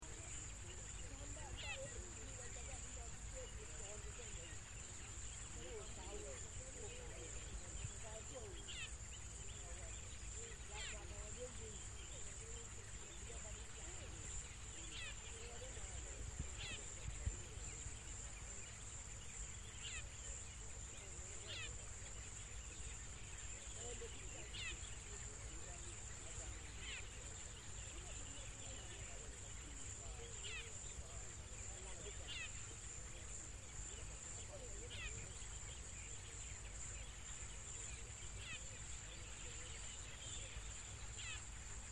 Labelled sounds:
Emerald Starling (Lamprotornis iris)
- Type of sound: call
- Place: near Bumbani, Sierra Leone
- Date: 2008-12-15